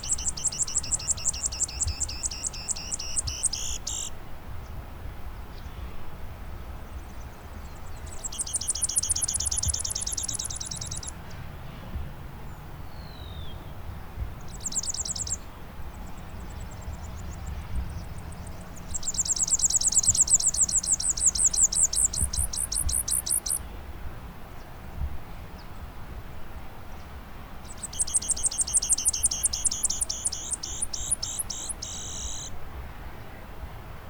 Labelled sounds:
Grassland Yellow Finch (Sicalis luteola)
- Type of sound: song